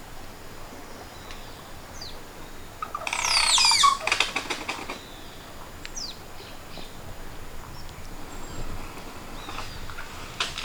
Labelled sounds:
Crested Oropendola (Psarocolius decumanus)
- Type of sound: song